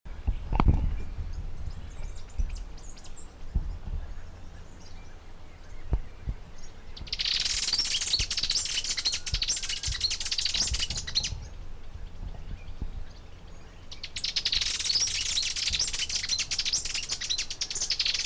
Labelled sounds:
Superciliaried Hemispingus (Thlypopsis superciliaris)